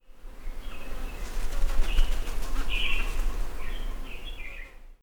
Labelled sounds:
Pink Pigeon (Nesoenas mayeri)
- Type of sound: call, wing flaps
- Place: Alexandra Falls, Black River Gorges National Park, Savanne District, Mauritius
- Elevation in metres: 700
- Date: 2017-10-03 11:40
- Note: Same bird as XC463454 and XC463455. Apparently 2 nasal calls between 2.5'' and 3.5'' I had not noticed till now